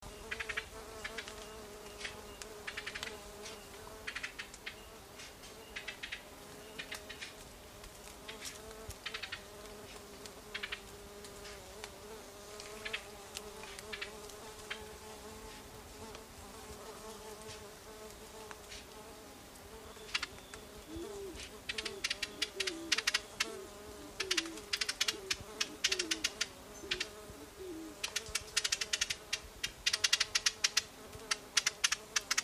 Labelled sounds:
Bar-winged Wood Wren (Henicorhina leucoptera)
- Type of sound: alarm call
- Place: Sector El Zarza, Cordillera del Cóndor (Zamora Chinchipe), Ecuador
- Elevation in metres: 1600
- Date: 2012-11-11 09:00